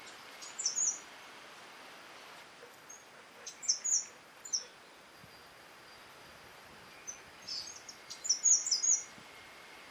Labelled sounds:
Chestnut-vented Conebill (Conirostrum speciosum)
- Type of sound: call, song
- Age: adult
- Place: Parque Estadual Altamiro de Moura Pacheco, Goianápolis, Goiás, Brazil
- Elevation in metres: 800
- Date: 2022-09-07 10:19